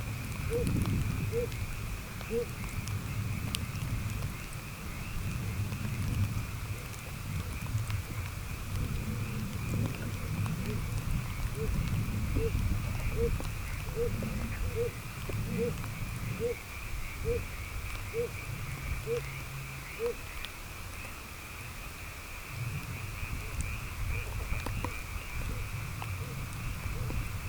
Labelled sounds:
Von Schrenck's Bittern (Ixobrychus eurhythmus)
- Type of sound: song